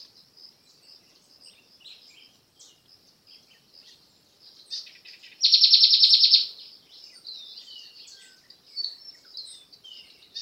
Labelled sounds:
House Wren (Troglodytes aedon)
- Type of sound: song